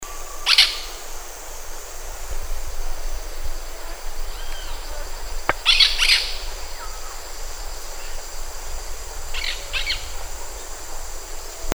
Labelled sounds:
Peach-fronted Parakeet (Eupsittula aurea)
- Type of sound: canto
- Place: Área 2 - Consultoria Terracal, Guadalupe-PI, Piauí, Brazil
- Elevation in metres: 155
- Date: 2015-03-11 16:50